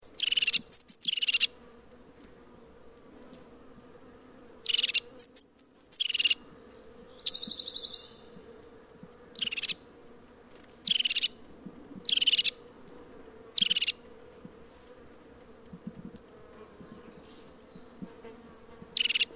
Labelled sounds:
European Crested Tit (Lophophanes cristatus)
- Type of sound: song
- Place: Sant Pau de la Guàrdia, Anoia, Catalunya, Spain
- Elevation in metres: 600
- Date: 2012-05-06 07:51
- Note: foraging